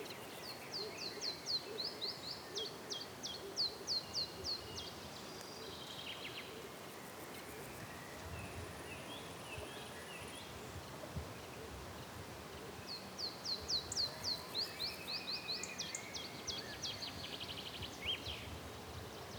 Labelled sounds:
Common Chiffchaff (Phylloscopus collybita)